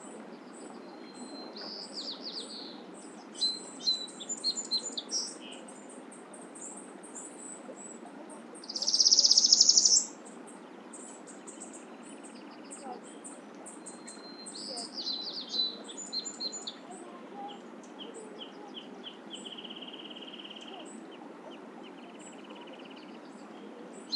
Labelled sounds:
Northern Parula (Setophaga americana)
- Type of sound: song